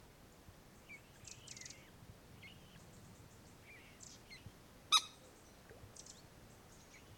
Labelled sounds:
Common Moorhen (Gallinula chloropus)
- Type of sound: begging call, call
- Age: adult, juvenile
- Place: Cherwell District, Oxfordshire, England, United Kingdom
- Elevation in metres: 60
- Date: 2022-07-31 06:45
- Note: 2 adults with at least 3 juveniles on a small canal witj water. No edit